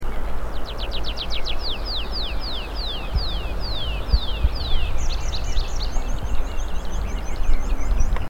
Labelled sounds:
Tree Pipit (Anthus trivialis)
- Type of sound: song
- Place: Ayrues, Gedre, Hautes Pyrénées, France
- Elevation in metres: 1300
- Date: 2013-05-15 10:30
- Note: bird peched on top of a tree